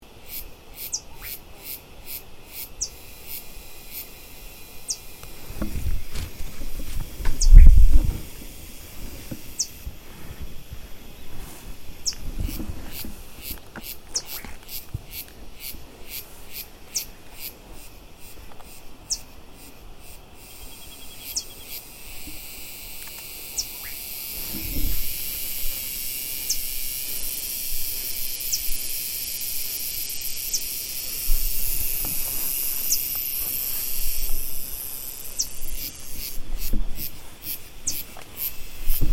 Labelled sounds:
Green Honeycreeper (Chlorophanes spiza)
- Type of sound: song
- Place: Heliconia, Antioquia, Colombia
- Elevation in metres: 1900
- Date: 2017-07-01 07:00